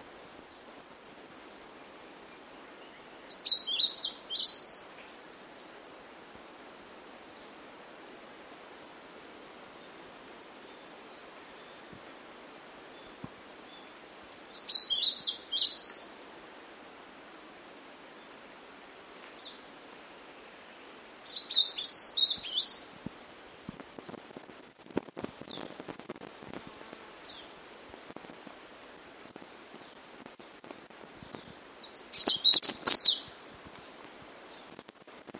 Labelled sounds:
Timor Leaf Warbler (Phylloscopus presbytes)
- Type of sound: song